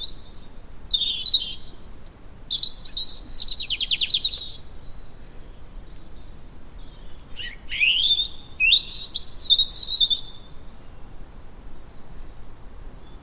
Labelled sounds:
European Robin (Erithacus rubecula)
- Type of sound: song